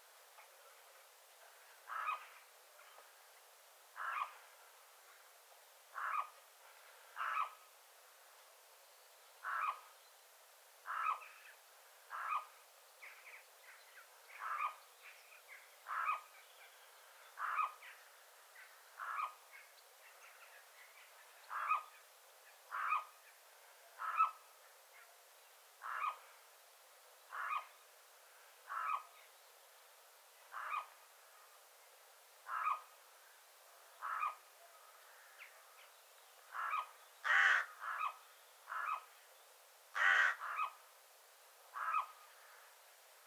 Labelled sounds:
Rook (Corvus frugilegus)
- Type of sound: call